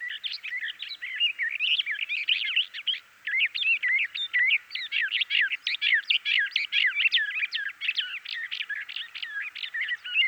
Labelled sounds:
Bendire's Thrasher (Toxostoma bendirei)
- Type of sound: song